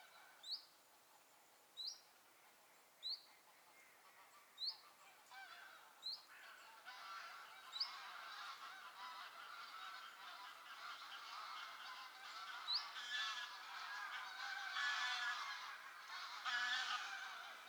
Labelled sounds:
Greylag Goose (Anser anser)
- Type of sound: call
- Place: Bernissart, Hainaut, Wallonie, Belgium
- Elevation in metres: 20
- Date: 2018-08-30 13:00